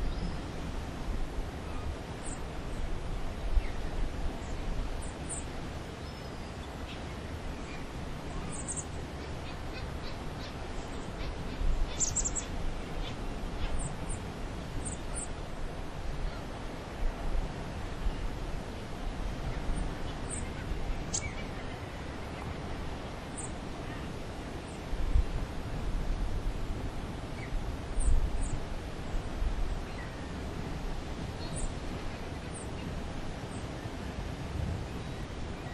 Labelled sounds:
Chestnut-backed Chickadee (Poecile rufescens)
- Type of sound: call